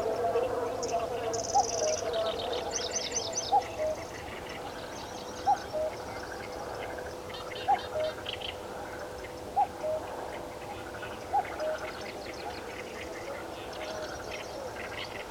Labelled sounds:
Pallas's Grasshopper Warbler (Helopsaltes certhiola)
- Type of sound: song